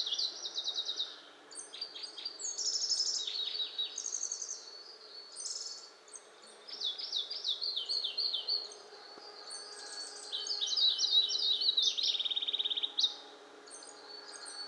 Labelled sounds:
Pallas's Leaf Warbler (Phylloscopus proregulus)
- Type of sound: song